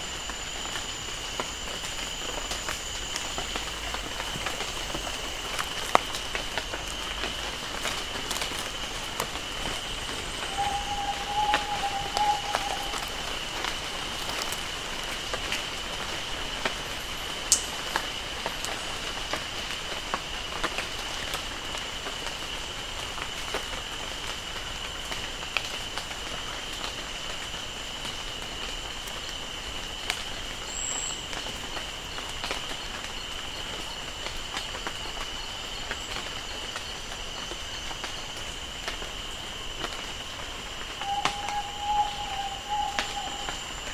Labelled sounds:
Snethlage's Antpitta (Hylopezus paraensis)
- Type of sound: song
- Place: Paragominas, PA, Brazil, Bacia 549
- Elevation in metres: 549
- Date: 2011-05-21 08:09